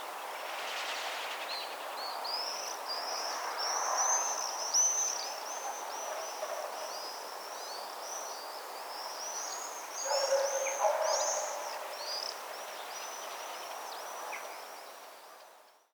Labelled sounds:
Common Swift (Apus apus)
- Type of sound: call